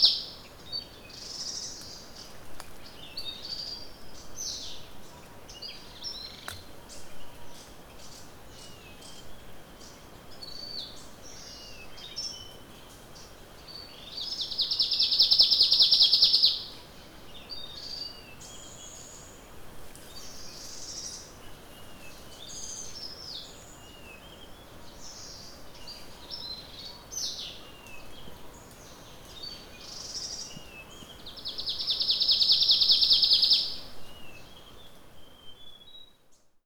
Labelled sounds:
Hume's Treecreeper (Certhia manipurensis)
- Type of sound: song